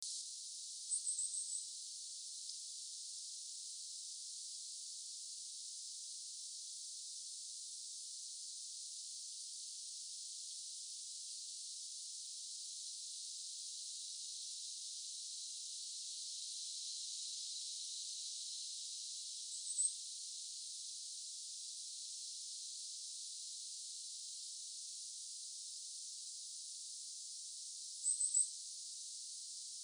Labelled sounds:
Coal Tit (Periparus ater)
- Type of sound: call
- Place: augsburg-siebentischwald-ehem. behringer hof, Germany
- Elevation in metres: 500
- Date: 2016-10-14 14:30
- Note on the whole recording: "contact call" -- in mixed forest -- this "sound was trapped-session" ...i tried to record "flight calls" -- i fastend some days, for this my 'sennheisser ME 67' >upright < 4 m high.. in a snag-tree. -- all other "non-flight-call" birds were perched also very close to the recorder. >> ...sorry, the sounds of these 'perched birds are even so rather poor', cause the sennheisser ME 67 has pick-up pattern "super-cardioid/lobe"